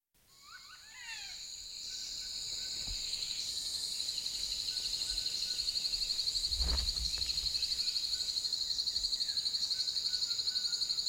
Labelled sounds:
Scaly-breasted Woodpecker (Celeus grammicus)
- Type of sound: song
- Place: Caquetá, Solano, PNN Chiribiquete, Mesay Alto, Colombia
- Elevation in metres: 350
- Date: 2000-01-01